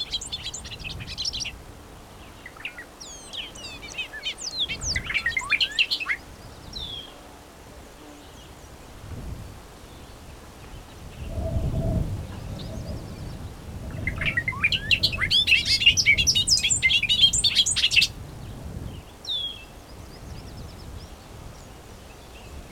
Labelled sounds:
Bobolink (Dolichonyx oryzivorus)
- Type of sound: song